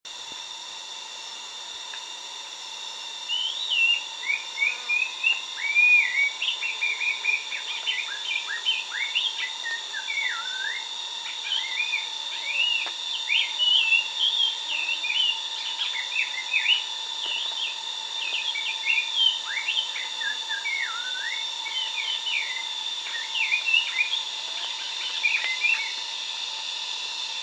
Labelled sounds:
Striated Wren-Babbler (Ptilocichla mindanensis)
- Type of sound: song
- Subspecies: mindanensis
- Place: Mindanao: Bislig; PICOP, Philippines
- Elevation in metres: 150
- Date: 2010-04-19